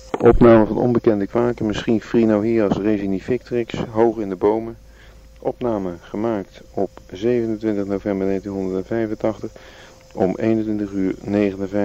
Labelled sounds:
Boatman Frog (Trachycephalus resinifictrix)
- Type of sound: kilometer east of Manacapuru ?